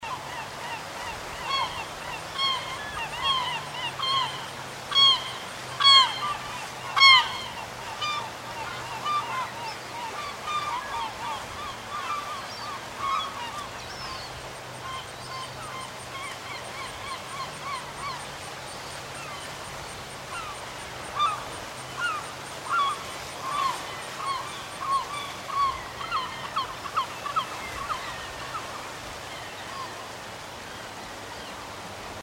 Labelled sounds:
American Herring Gull (Larus smithsonianus)
- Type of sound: call, flight call
- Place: Governors Island, United States
- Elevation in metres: 0
- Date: 2019-08-03 15:00